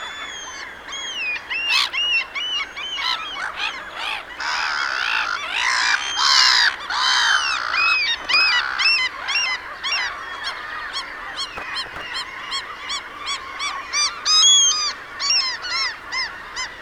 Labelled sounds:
Common Gull (Larus canus)
- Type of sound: call